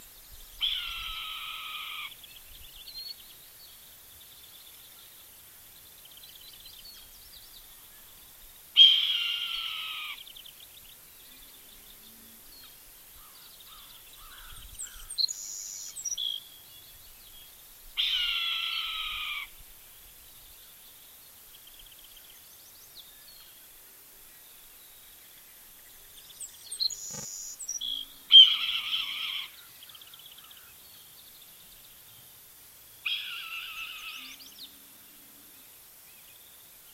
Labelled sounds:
Red-tailed Hawk (Buteo jamaicensis)
- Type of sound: call
- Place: Invermay No. 305 (near Invermay), Division No. 9, Saskatchewan, Canada
- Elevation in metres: 550
- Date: 2014-06-21 06:00